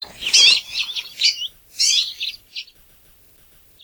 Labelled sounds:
Lesser Redpoll (Acanthis cabaret)
- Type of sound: call
- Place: Vänö, Kemiö, Southwest Finland, Finland
- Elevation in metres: 10
- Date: 2009-09-20 07:00